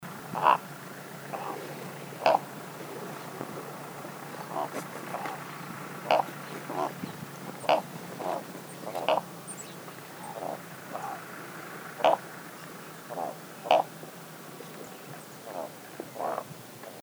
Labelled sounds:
Northern Raven (Corvus corax)
- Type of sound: call
- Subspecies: subcorax
- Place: Jamra, Desert National Park, nr Jaisalmer, Rajasthan, India
- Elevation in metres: 200
- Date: 2014-01-15 08:12